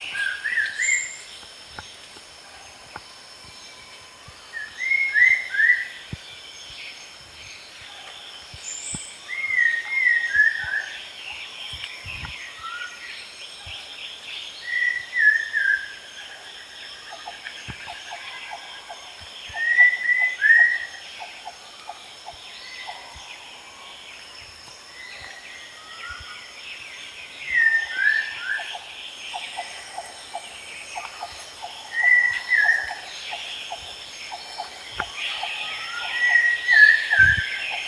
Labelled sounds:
Rufous-tailed Shama (Copsychus pyrropygus)
- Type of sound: song
- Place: Danum Valley Field Centre, Danum Valley, Sabah, Borneo, Malaysia
- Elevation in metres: 600
- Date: 2009-07-18 09:00